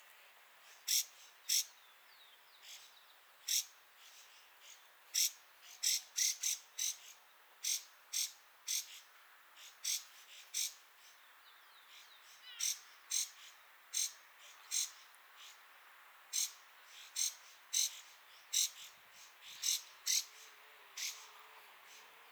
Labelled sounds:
Austral Thrush (Turdus falcklandii)
- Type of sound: alarm call
- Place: Punta Arenas, Magallanes Province, Magallanes and Chilean Antarctica, Chile
- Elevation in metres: 40
- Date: 2023-12-11 19:30